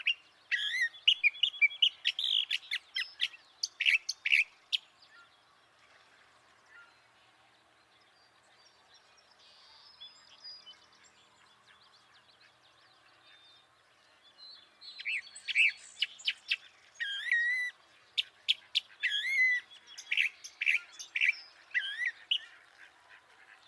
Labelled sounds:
California Thrasher (Toxostoma redivivum)
- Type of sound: song